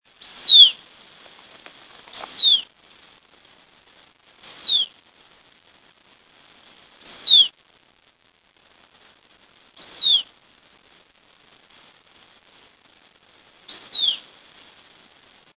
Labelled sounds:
Stripe-backed Antbird (Myrmorchilus strigilatus)
- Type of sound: call
- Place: Porteiras, Altinho, Pernambuco, Brazil
- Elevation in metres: 340
- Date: 2004-02-06 05:15
- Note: caatinga habitat